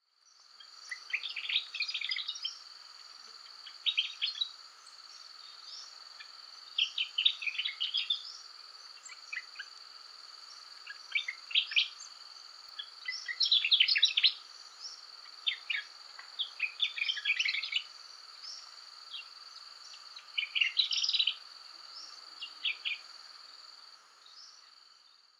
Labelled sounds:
Radde's Warbler (Phylloscopus schwarzi)
- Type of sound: subsong
- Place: Dam lake and forest SW of Sangthong, Vientiane Prefecture, Laos
- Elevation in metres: 190
- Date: 2022-03-28 07:30